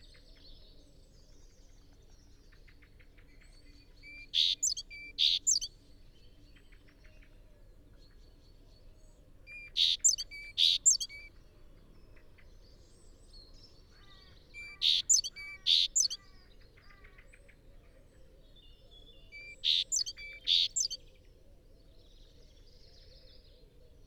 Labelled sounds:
Great Tit (Parus major)
- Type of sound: call